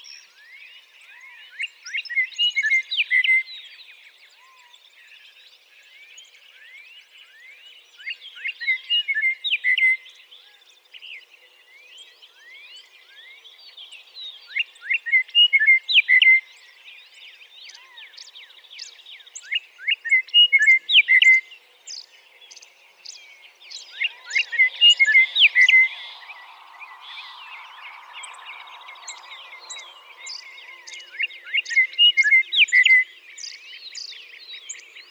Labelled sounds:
Scott's Oriole (Icterus parisorum)
- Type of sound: dawn song